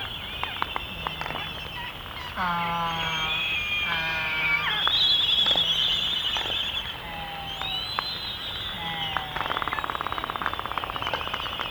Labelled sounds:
Laysan Albatross (Phoebastria immutabilis)
- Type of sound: call